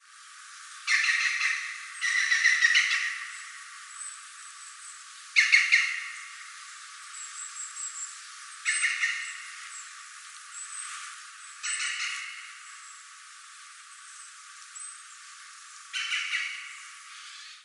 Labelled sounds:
European Green Woodpecker (Picus viridis)
- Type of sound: call
- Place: Ravensburg, Tübingen, Baden-Württemberg, Germany
- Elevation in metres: 550
- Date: 2014-10-28 12:30